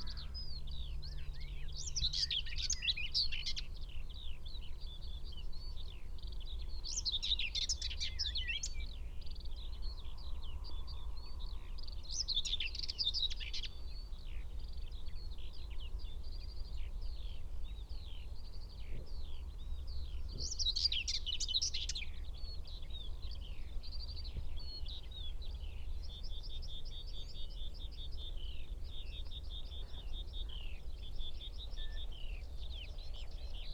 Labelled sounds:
Common Whitethroat (Curruca communis)
- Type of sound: song